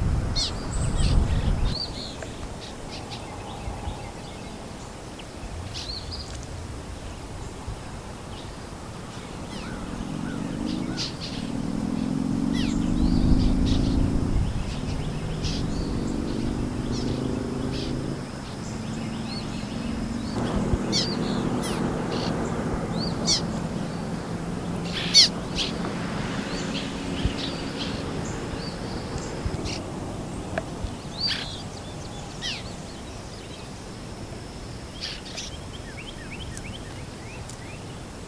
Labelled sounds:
American Cliff Swallow (Petrochelidon pyrrhonota)
- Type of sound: call